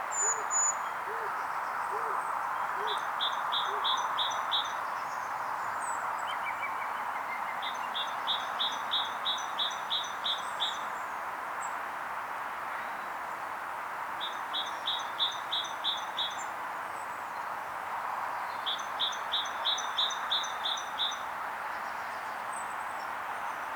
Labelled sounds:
Stock Dove (Columba oenas)
- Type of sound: song